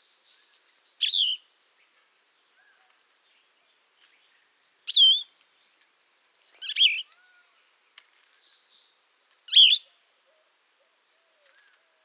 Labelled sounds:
Cassin's Vireo (Vireo cassinii)
- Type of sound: song